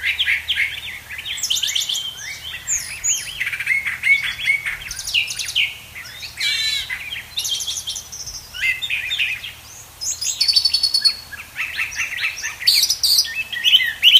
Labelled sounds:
Brown Thrasher (Toxostoma rufum)
- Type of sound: song